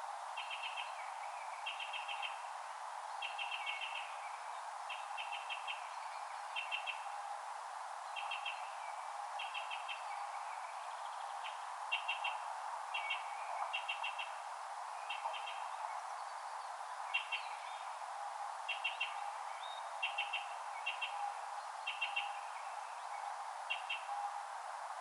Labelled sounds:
Red Crossbill (Loxia curvirostra)
- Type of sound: call